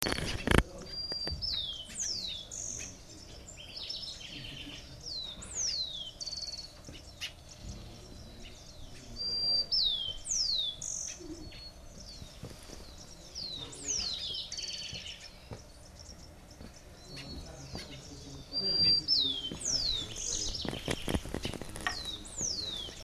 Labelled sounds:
Blue-naped Chlorophonia (Chlorophonia cyanea)
- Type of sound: call
- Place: RNA El Dorado, Sierra de Santa Marta, Magdalena, Colombia
- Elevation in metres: 1800
- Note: lower pitched grunting calls are of this species